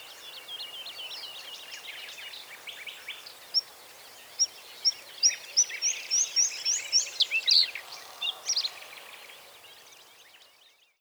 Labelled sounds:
Bluethroat (Luscinia svecica)
- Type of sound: song